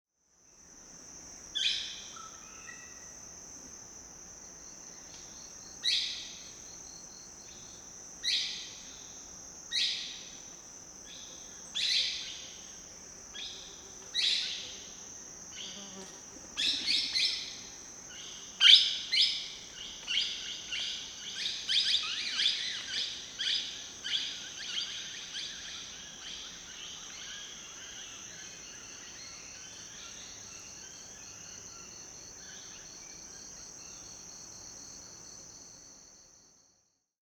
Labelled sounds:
Plum-headed Parakeet (Psittacula cyanocephala)
- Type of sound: call
- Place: Bardiya National Park, Bardiya, Lumbini Province, Nepal
- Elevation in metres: 170
- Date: 2023-02-25 17:30